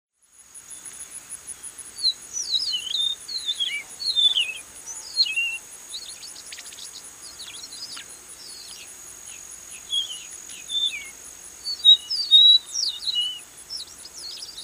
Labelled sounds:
Eastern Meadowlark (Sturnella magna)
- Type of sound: song
- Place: River Lakes Conservation Area near Viera, Brevard Co, Florida, United States
- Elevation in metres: 0
- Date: 2016-09-30 09:49
- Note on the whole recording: unusual song, on fence in ranch grassland near second bird